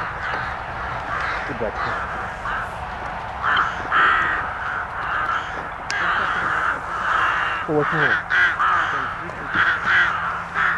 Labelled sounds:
Rook (Corvus frugilegus)
- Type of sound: call